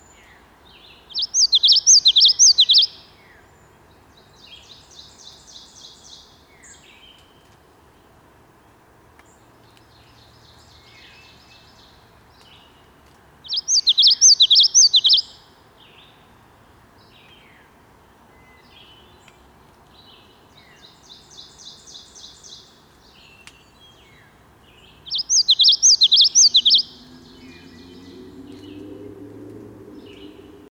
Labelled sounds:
Common Yellowthroat (Geothlypis trichas)
- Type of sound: song